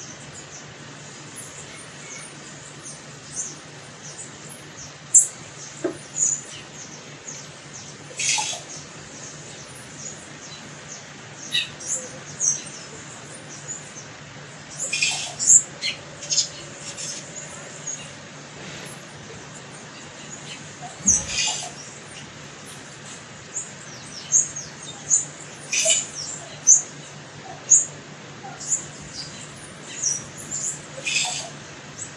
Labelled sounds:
Chestnut-headed Oropendola (Psarocolius wagleri)
- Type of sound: call, song
- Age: adult
- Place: El Descanso, km55, Valle de Anchicaya, Colombia
- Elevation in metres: 1300
- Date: 2020-12-11 08:00